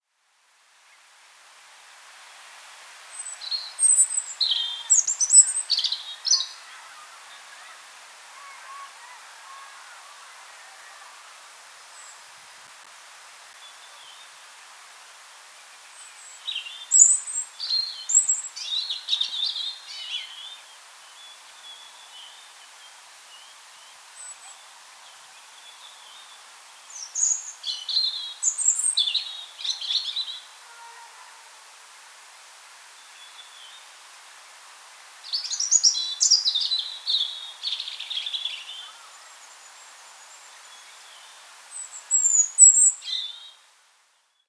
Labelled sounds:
European Robin (Erithacus rubecula)
- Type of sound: song
- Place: Levanger, Nord-Trøndelag, Norway
- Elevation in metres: 60
- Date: 2015-04-16 20:00